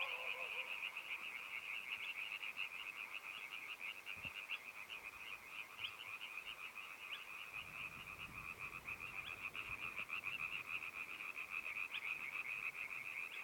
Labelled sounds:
Spotted Crake (Porzana porzana)
- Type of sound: song